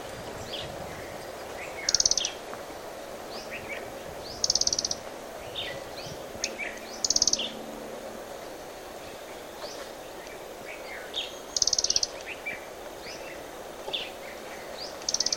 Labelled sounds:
Red-breasted Flycatcher (Ficedula parva)
- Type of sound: call
- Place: Sinhagad valley, Pune, Maharashtra, India
- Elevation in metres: 750
- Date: 2011-01-28 09:25